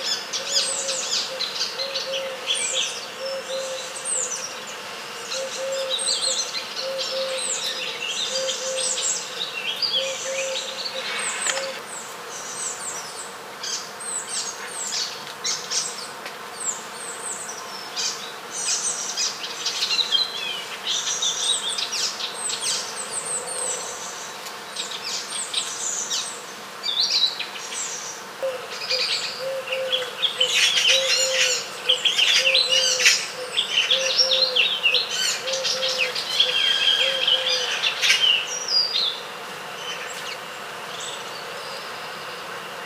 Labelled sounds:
Icterine Warbler (Hippolais icterina)
- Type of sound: song